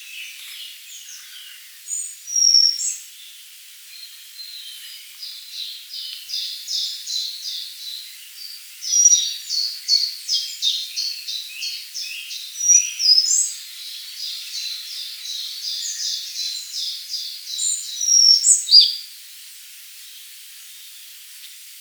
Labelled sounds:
Collared Flycatcher (Ficedula albicollis)
- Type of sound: short song, song
- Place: Zommange, Moselle, Grand Est, France
- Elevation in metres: 240
- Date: 2017-06-04 17:00